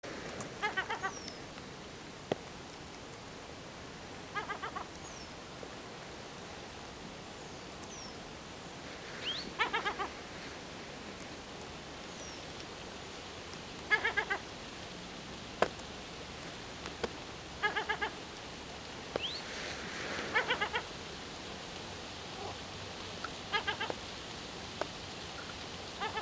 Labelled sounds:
Caspian Gull (Larus cachinnans)
- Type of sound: flight call
- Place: Kozlovskiy rayon, Chuvashia, Russian Federation
- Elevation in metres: 50
- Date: 2015-07-18 08:00